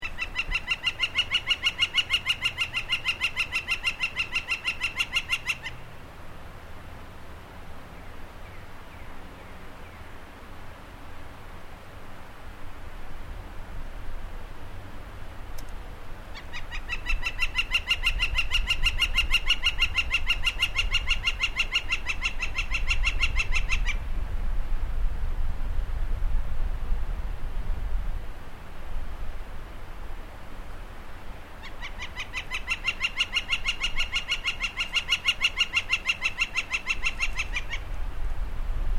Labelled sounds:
Northern Flicker (Colaptes auratus)
- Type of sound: call
- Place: Fenton River Meadows, Mansfield, Tolland County, Connecticut, United States
- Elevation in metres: 100
- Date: 2014-04-12 10:00
- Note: Calling from dead tree beside stream in open meadow, about 15 meters away